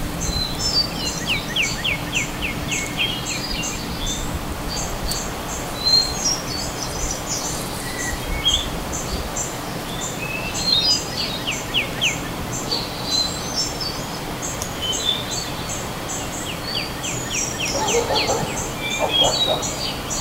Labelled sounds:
Hermit Thrush (Catharus guttatus)
- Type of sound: song